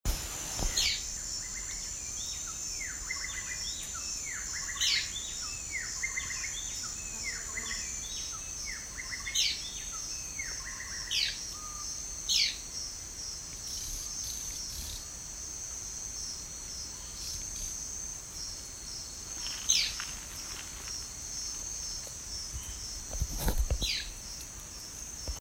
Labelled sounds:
White-bearded Manakin (Manacus manacus)
- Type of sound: call
- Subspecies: expectatus
- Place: Centro de Investigación y Conservación de Río Los Amigos (CICRA), Peru
- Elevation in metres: 260
- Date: 2018-07-01 15:30